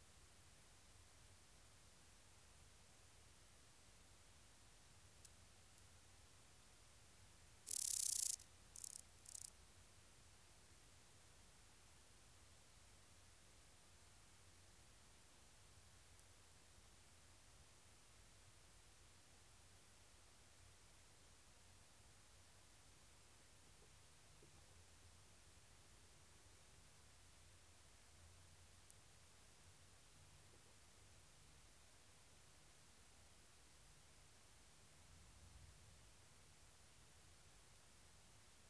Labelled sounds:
Omocestus haemorrhoidalis